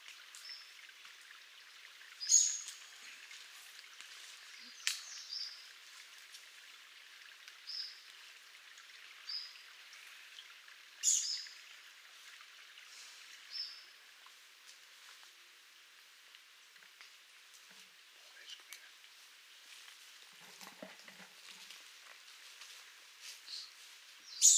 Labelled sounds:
Scaly-throated Foliage-gleaner (Anabacerthia variegaticeps)
- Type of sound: call